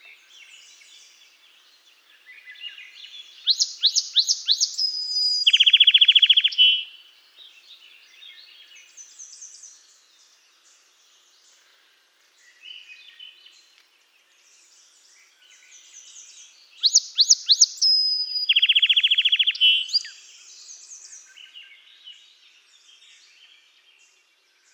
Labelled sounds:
Song Sparrow (Melospiza melodia)
- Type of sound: song